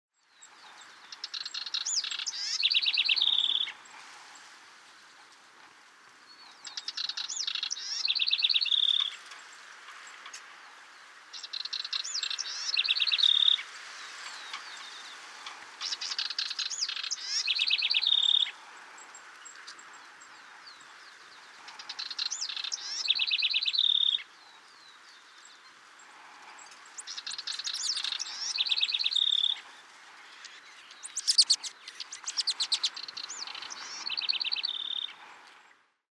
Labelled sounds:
House Wren (Troglodytes aedon)
- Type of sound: song
- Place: Laguna Verde, Porvenir, XII Región, Chile
- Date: 2018-12-11 15:00